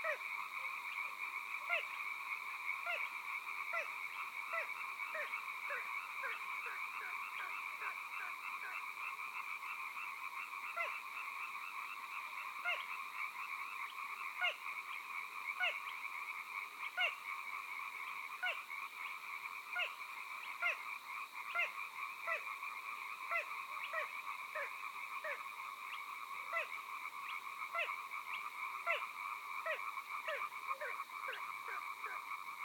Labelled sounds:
Little Crake (Zapornia parva)
- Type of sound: song